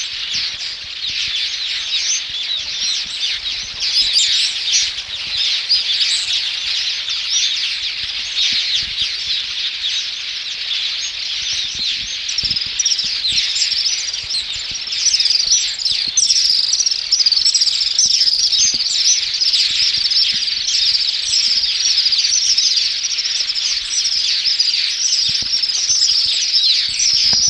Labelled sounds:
South African Cliff Swallow (Petrochelidon spilodera)
- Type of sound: call